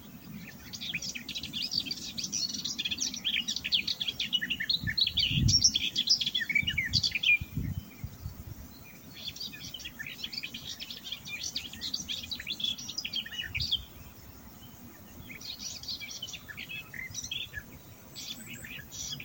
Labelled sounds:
Garden Warbler (Sylvia borin)
- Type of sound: song